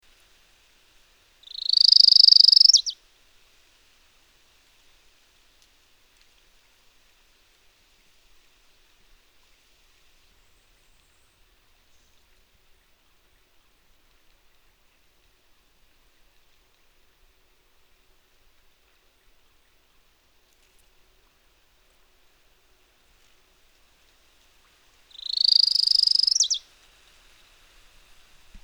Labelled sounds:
Orange-crowned Warbler (Leiothlypis celata)
- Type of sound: song
- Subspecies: lutescens
- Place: English Camp, San Juan Island National Historical Park, San Juan Co., Washington, United States
- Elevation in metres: 5
- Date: 2011-04-22 15:00